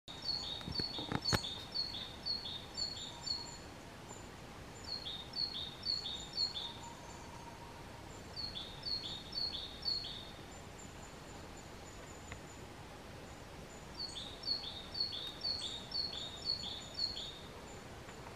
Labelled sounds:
Great Tit (Parus major)
- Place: Debabarrena (near Mendaro), Gipuzkoa, Euskadi, Spain
- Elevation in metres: 50
- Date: 2020-10-31 10:00